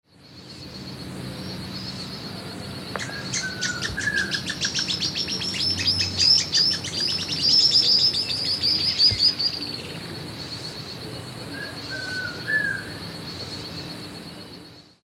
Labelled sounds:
Line-cheeked Spinetail (Cranioleuca antisiensis)
- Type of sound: duet
- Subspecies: antisiensis
- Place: Azuay: upper Yunguilla Valley, Ecuador
- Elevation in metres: 1650
- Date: 1998-11-16 06:45